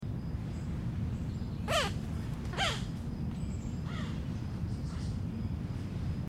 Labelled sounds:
Cooper's Hawk (Accipiter cooperii)
- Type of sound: call
- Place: United States Palmyra, NJ, United States
- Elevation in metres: 5
- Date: 2010-06-19